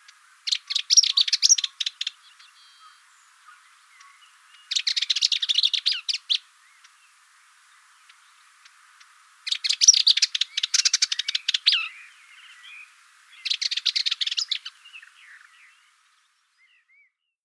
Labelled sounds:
Rüppell's Warbler (Curruca ruppeli)
- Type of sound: song